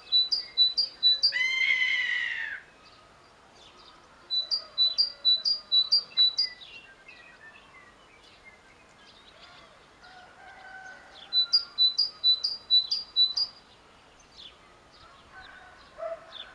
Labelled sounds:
Great Tit (Parus major)
- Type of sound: song